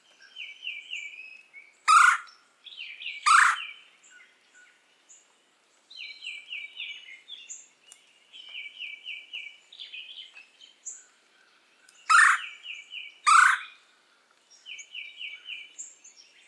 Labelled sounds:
Red-bellied Woodpecker (Melanerpes carolinus)
- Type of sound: call